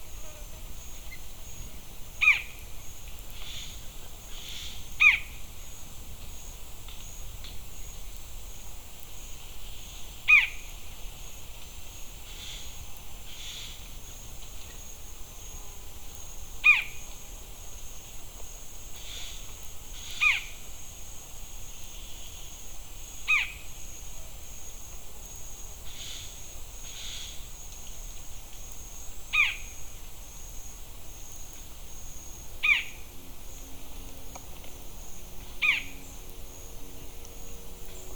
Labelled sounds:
Spot-backed Antwren (Herpsilochmus dorsimaculatus)